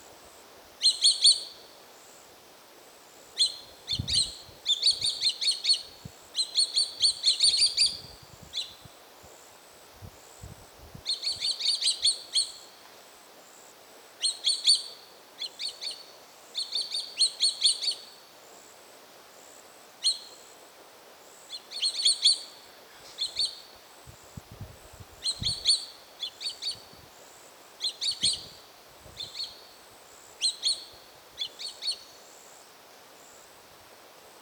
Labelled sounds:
Swallow-tailed Kite (Elanoides forficatus)
- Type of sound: call
- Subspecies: forficatus
- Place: Avon Park Air Force Range - Sandy Point NWR, Highlands County, Florida, United States
- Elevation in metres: 20
- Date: 2018-03-25 12:30
- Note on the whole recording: Recorded using Nokia Lumia 635 with Audio Recorder HiFi app; edited with Audacity: high-pass filter and volume amplification. Four STKIs in flight overhead. They began circling my position, calling repeatedly. I assume I was near a potential nesting site, though I could not locate any such nest in the vicinity. Note at the end of the track there is a alarm shriek from a White-tailed Deer which stumbled into this patch of forest and was startled by my presence. Clear skies, light wind from the south, 28°C